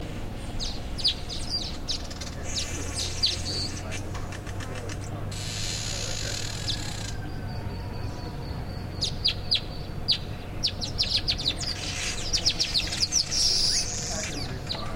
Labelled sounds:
Southern Masked Weaver (Ploceus velatus)
- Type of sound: song
- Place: Khomas Region, Namibia
- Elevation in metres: 1800
- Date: 2016-10-19 07:00